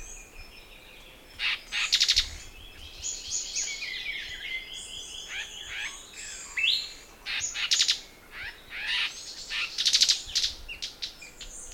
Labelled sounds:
Cinereous Antshrike (Thamnomanes caesius)
- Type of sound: call